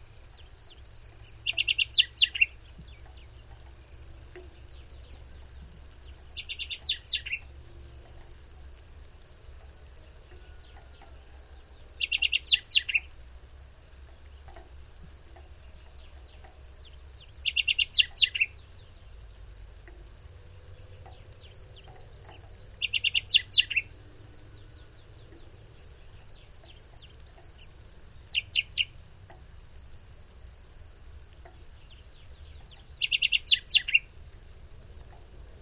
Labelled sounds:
Rusty Sparrow (Aimophila rufescens)
- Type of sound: song